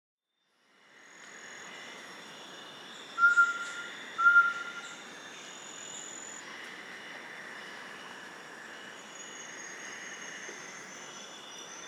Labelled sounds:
Mountain Scops Owl (Otus spilocephalus)
- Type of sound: song
- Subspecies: vulpes
- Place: Fraser's Hill, Pahang, Malaysia
- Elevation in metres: 1200
- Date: 2019-09-12 18:00